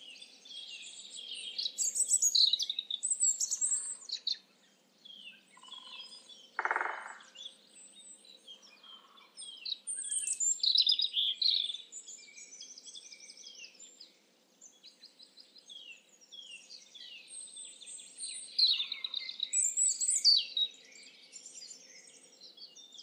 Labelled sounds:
European Robin (Erithacus rubecula)
- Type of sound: song